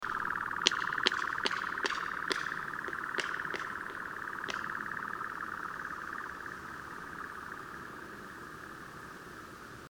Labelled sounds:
European Nightjar (Caprimulgus europaeus)
- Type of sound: song
- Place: Mohemmet, Skallhult, Brevik Västergötland, Sweden
- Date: 2010-07-22 23:37
- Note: Slow song